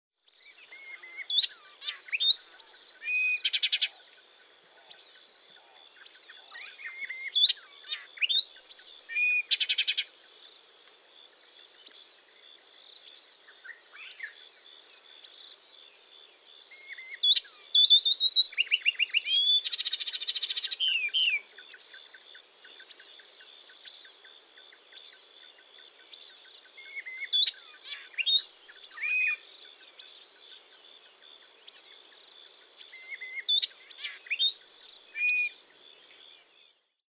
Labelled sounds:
Mountain Yellow Warbler (Iduna similis)
- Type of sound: song
- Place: Plains around Chelinda, Nyika NP, Malawi
- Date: 2017-12-11 09:00